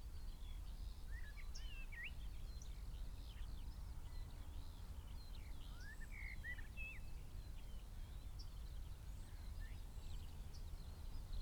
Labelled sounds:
Common Whitethroat (Curruca communis)
- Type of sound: song